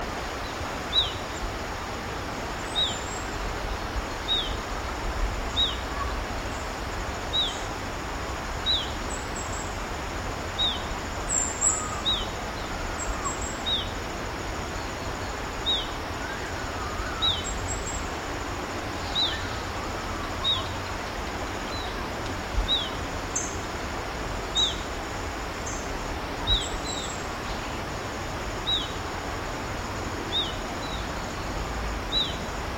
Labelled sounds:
Ashy-bellied White-eye (Zosterops citrinella)
- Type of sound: call
- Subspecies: citrinella
- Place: Timor Barat, Kupang, not far from airport, Indonesia
- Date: 1999-04-20